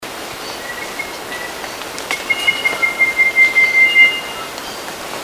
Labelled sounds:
Papuan Treecreeper (Cormobates placens)
- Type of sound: song
- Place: Tari Valley, Southern Highlands Province, Papua New Guinea
- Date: 2008-09-20